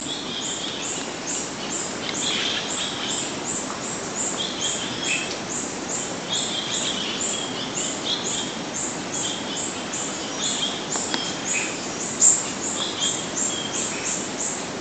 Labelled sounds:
Spot-winged Parrotlet (Touit stictopterus)
- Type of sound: call
- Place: Santa María, Boyacá, Colombia
- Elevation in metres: 900
- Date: 2016-04-24 07:00